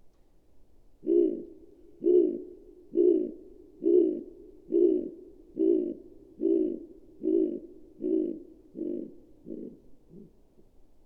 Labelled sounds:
Great Grey Owl (Strix nebulosa)
- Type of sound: song